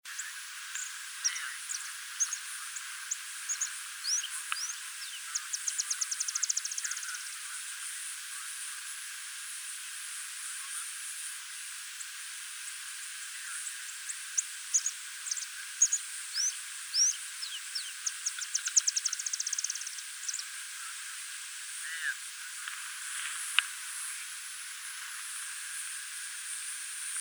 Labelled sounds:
Botteri's Sparrow (Peucaea botterii)
- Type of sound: song
- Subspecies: texana
- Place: Laguna Atascosa NWR, Cameron Co., TX, United States
- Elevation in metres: 3
- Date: 1991-08-11
- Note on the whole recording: Song (probably after playback) with strong wind